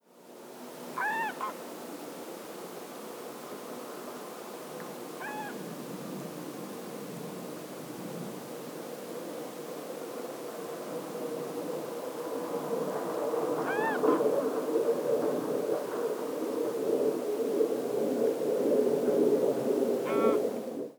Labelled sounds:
Greylag Goose (Anser anser)
- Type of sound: flight call
- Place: Trizac, Cantal, Auvergne-Rhône-Alpes, France
- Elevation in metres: 1100
- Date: 2017-11-07 17:15
- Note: A lonely bird in flight